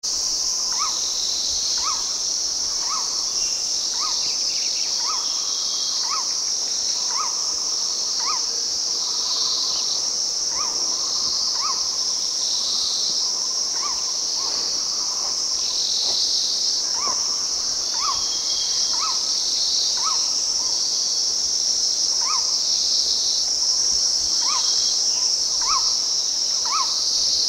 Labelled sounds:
Golden-throated Barbet (Psilopogon franklinii)
- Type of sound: song
- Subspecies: franklinii
- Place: Tingtibi, Zhemgang, Bhutan
- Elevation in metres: 550
- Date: 2012-11-13 13:30